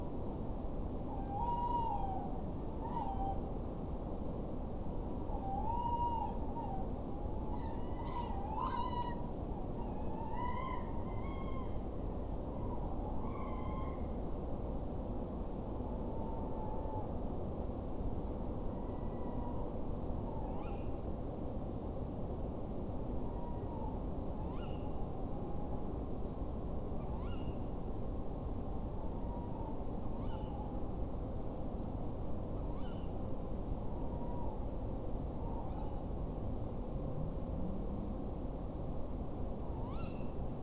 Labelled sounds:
Tawny Owl (Strix aluco)
- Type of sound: call, duet
- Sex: female, male
- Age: adult
- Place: Great Britain (near Huddersfield), West Yorkshire, England, United Kingdom
- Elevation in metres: 150
- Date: 2021-05-08 03:40